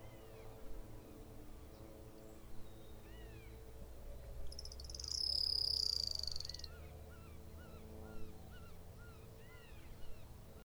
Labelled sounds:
Short-billed Canastero (Asthenes baeri)
- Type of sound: song